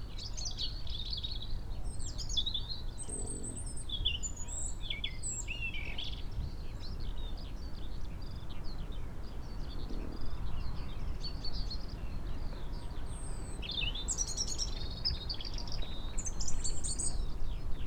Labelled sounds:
European Robin (Erithacus rubecula)
- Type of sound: song